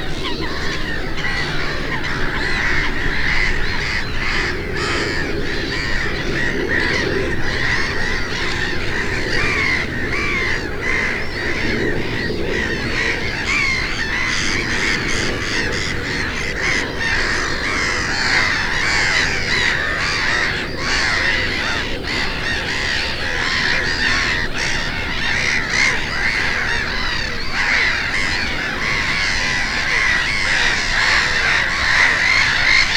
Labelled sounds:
Black-headed Gull (Chroicocephalus ridibundus)
- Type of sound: call